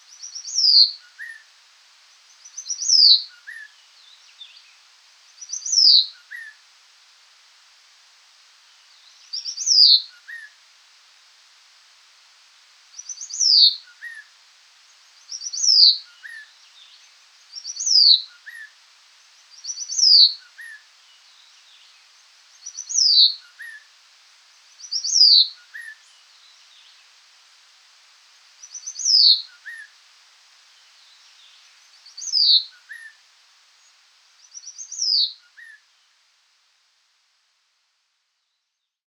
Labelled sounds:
White-breasted Wood Wren (Henicorhina leucosticta)
- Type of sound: song